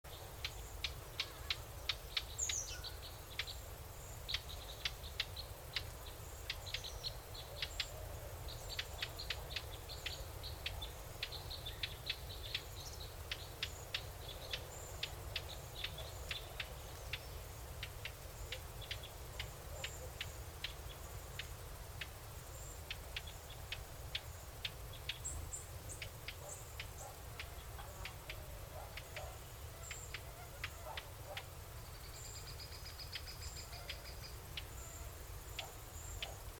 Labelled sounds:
Eastern Subalpine Warbler (Curruca cantillans)
- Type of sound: call
- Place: arroyo bejarano, córdoba, andalucía, Spain
- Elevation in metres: 400
- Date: 2017-06-14
- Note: Grabado en un bosque galería muy dañado por la muerte de muchos de sus olmos a causa de la grafiosis, aunque no obstante queda el matorral y algunos otros árboles típicos de estas forestas, además de pinos y quercíneas más alejados del arroyo